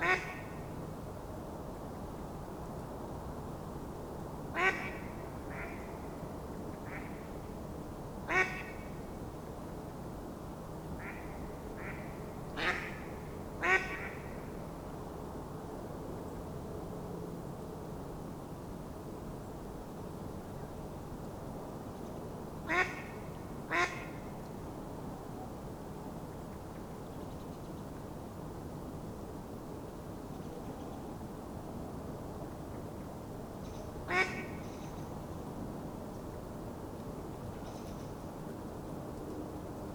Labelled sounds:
Mallard (Anas platyrhynchos)
- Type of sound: call